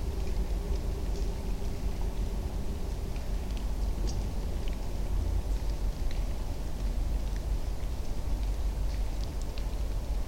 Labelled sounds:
Ural Owl (Strix uralensis)
- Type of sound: song